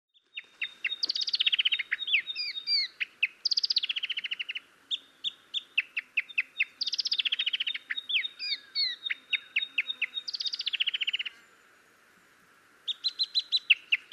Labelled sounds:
Chestnut-vented Warbler (Curruca subcoerulea)
- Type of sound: song
- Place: Spioenkop Dam area, Kwazulu-Natal, South Africa
- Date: 2014-10-27 13:00